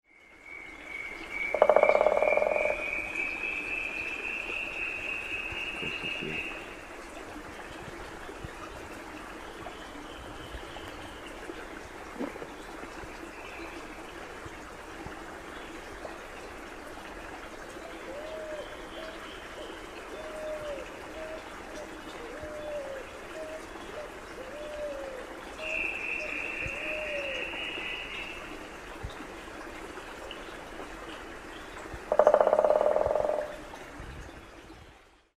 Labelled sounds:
Lineated Woodpecker (Dryocopus lineatus)
- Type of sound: drumming
- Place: Treze Tílias, Treze Tílias, Santa Catarina, Brazil
- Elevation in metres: 1000
- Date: 2015-07-23 08:30